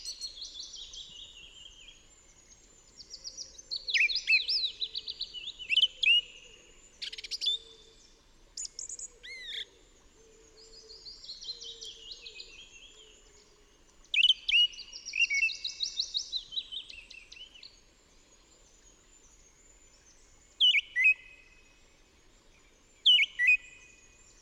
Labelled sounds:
Mistle Thrush (Turdus viscivorus)
- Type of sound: song